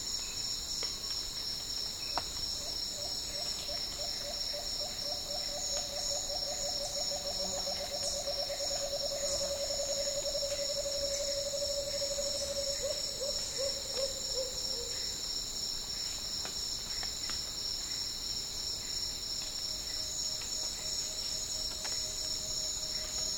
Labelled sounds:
Striated Antthrush (Chamaeza nobilis)